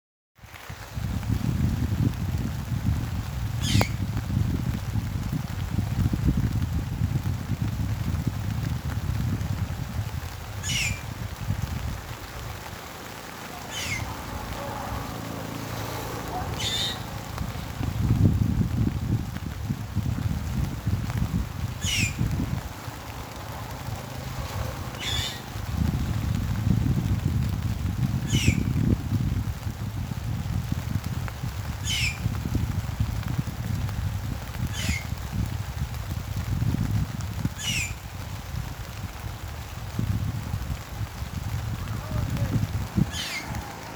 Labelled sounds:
Splendid Starling (Lamprotornis splendidus)
- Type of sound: call, , food invitation call
- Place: Missenyi, old kagera sugar, Kagera Region, Tanzania
- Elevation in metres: 1150
- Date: 2020-01-06 10:38